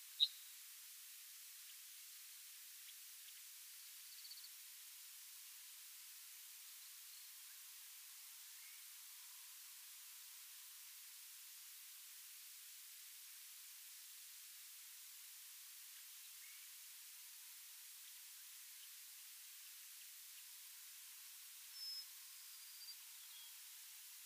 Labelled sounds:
Eastern Meadowlark (Sturnella magna)
- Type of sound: call